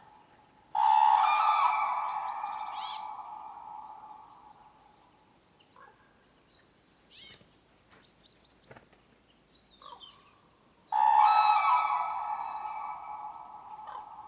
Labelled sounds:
Common Crane (Grus grus)
- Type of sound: call